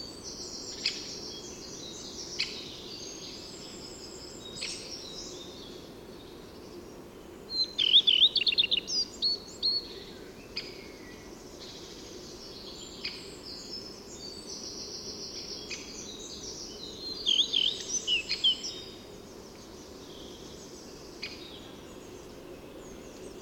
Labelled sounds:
Common Redstart (Phoenicurus phoenicurus)
- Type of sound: song